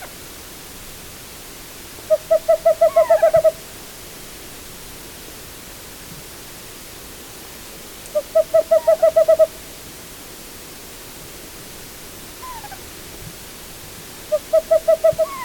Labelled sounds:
Western Screech Owl (Megascops kennicottii)